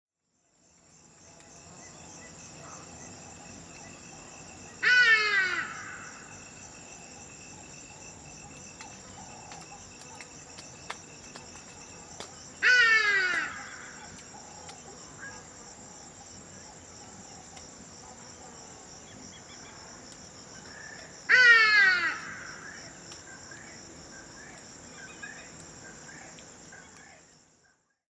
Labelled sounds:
Hadada Ibis (Bostrychia hagedash)
- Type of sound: call
- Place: Kafue National Park, Zambia
- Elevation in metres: 1100
- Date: 2023-08-25 17:30